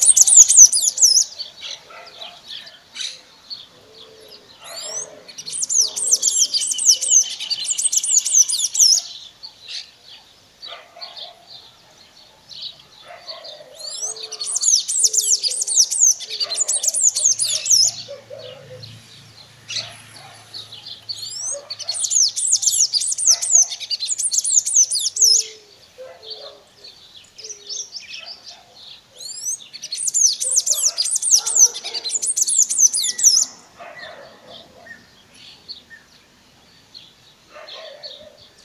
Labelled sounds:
Palm Tanager (Thraupis palmarum)